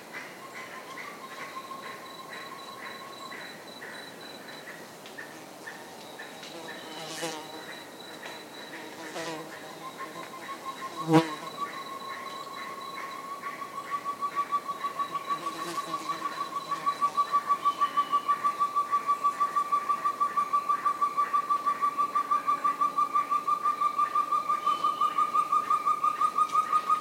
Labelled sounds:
Schwartz's Antthrush (Chamaeza turdina)
- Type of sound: song